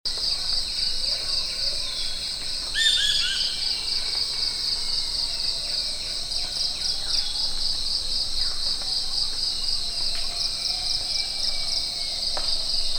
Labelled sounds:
Crimson-winged Woodpecker (Picus puniceus)
- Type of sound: song
- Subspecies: observandus
- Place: Ulu Mudah, Kedah (nr Earth Lodge), Malaysia
- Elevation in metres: 125
- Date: 2011-11-13 07:40
- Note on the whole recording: [two cuts spiced together] Bird in the canopy, not seen